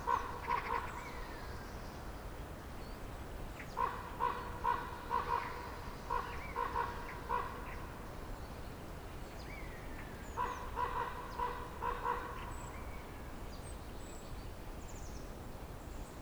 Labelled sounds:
Northern Raven (Corvus corax)
- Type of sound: call